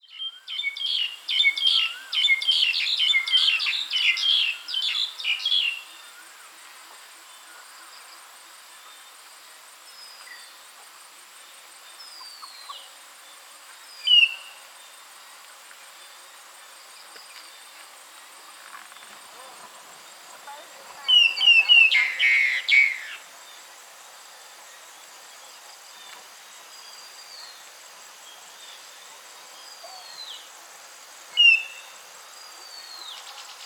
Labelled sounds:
Black-collared Starling (Gracupica nigricollis)
- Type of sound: song
- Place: Lai Ngao (near Muang Yai), Wiang Kaen District, Chiang Rai, Thailand
- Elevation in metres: 340
- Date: 2023-05-17 18:26
- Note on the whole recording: Perched 25m from microphone